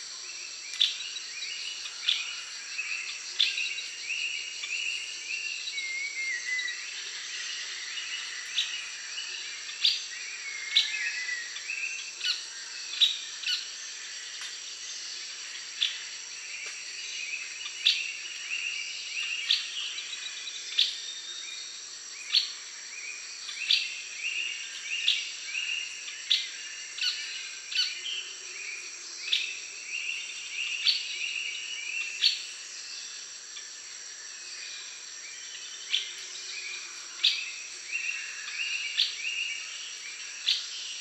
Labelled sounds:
Ochre-bellied Flycatcher (Mionectes oleagineus)
- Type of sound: song